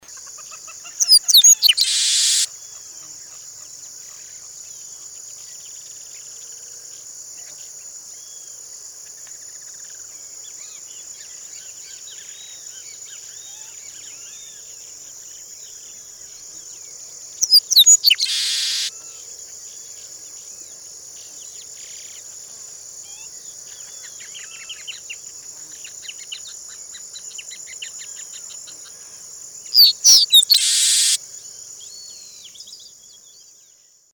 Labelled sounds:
Chestnut-capped Blackbird (Chrysomus ruficapillus)
- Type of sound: song
- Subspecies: ruficapillus
- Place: Reserva Ecológica de Guapiaçu, RJ, Brazil
- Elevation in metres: 30
- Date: 2006-11-02 16:28
- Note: Lake in marsh. Male